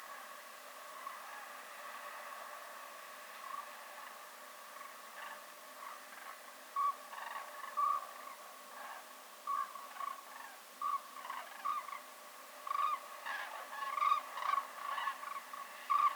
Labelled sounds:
Common Crane (Grus grus)
- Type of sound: flight call, nocturnal flight call
- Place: Białystok, Białystok, podlaskie, Poland
- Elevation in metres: 150
- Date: 2020-03-18 00:30
- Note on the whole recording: high pass 750Hz +12dB filter the flock starts to come closer at 00:15